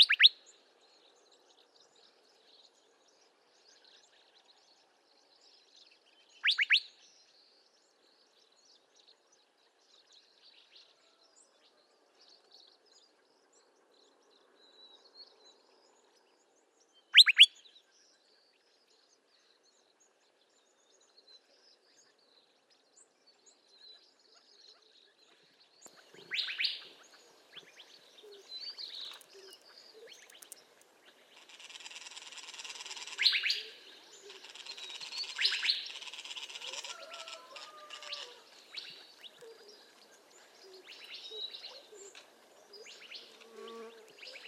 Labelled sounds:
Curve-billed Thrasher (Toxostoma curvirostre)
- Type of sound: call